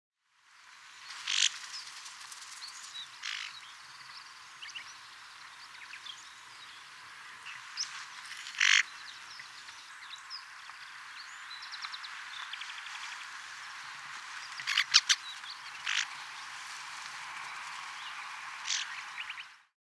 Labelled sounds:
Ring Ouzel (Turdus torquatus)
- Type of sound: flight call
- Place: Zwin, West-Vlaanderen, Belgium
- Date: 2011-04-10